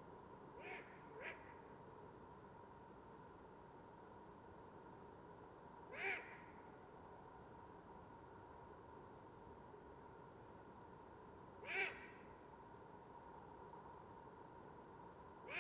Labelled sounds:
Grey Heron (Ardea cinerea)
- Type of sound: nocturnal flight call